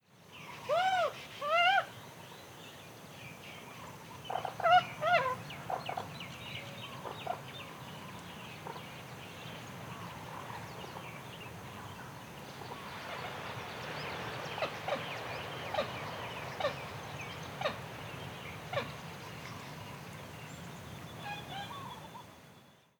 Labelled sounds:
Common Moorhen (Gallinula chloropus)
- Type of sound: call
- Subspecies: pyrrhorrhoa
- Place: Etang du Gol, Saint-Louis, Reunion Island, France
- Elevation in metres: 10
- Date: 2017-09-24 09:45
- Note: High-pass filtered (250Hz, 12dB)